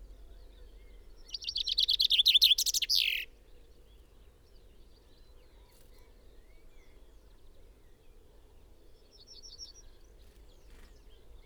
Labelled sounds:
Common Chaffinch (Fringilla coelebs)
- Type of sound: song